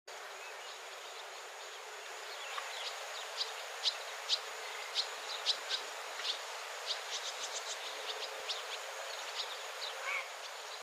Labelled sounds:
Barn Swallow (Hirundo rustica)
- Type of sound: flight call
- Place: cerro de la cigueña, los palacios, sevilla, andalucía, Spain
- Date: 2015-07-01
- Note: Un conjunto de varias lagunas con suelo arenoso y abundante vegetación de carrizos y tarays